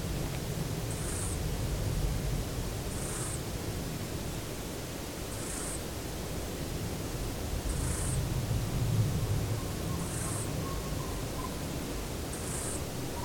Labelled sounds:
Northern Saw-whet Owl (Aegolius acadicus)